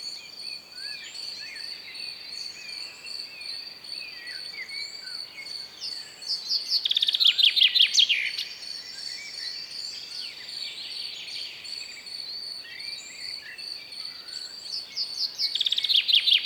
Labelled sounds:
Common Chaffinch (Fringilla coelebs)
- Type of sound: song